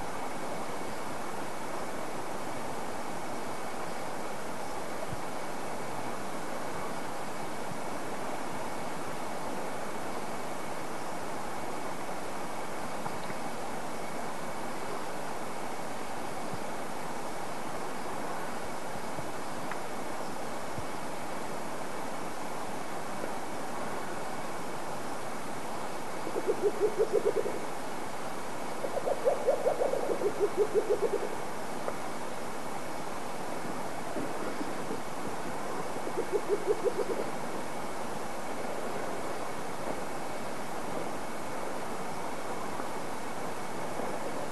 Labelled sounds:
Band-bellied Owl (Pulsatrix melanota)
- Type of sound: song